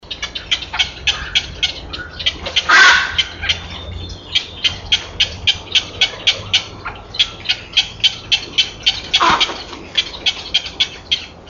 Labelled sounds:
Black-crowned Night Heron (Nycticorax nycticorax)
- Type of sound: call
- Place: Rose, Province of Cosenza, Calabria, Italy
- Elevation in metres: 140
- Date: 2006-05-16 07:30
- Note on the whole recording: Calls in a colony of nestling and adults